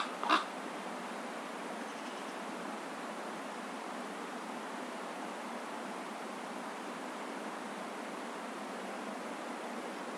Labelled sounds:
Northern Raven (Corvus corax)